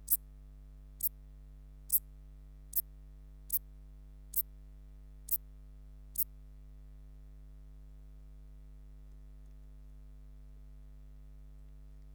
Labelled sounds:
Uvarov's Marbled Bush-cricket (Eupholidoptera uvarovi)
- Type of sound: calling song